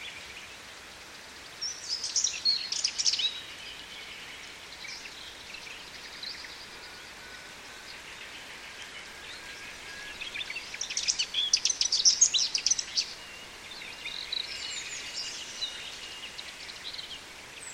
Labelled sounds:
Eastern Subalpine Warbler (Curruca cantillans)
- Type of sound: song